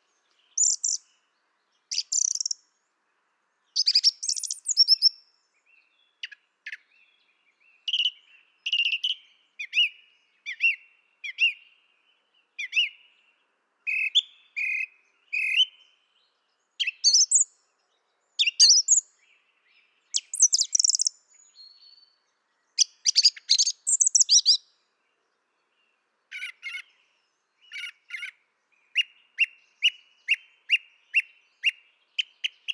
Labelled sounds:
Song Thrush (Turdus philomelos)
- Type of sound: song